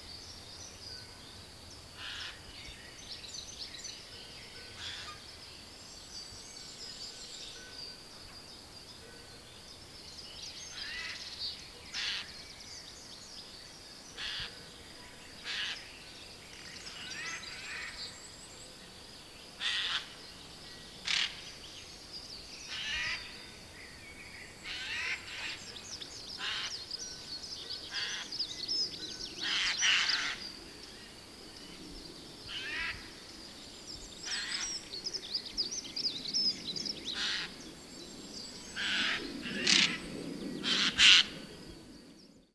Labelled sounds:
Eurasian Jay (Garrulus glandarius)
- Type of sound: call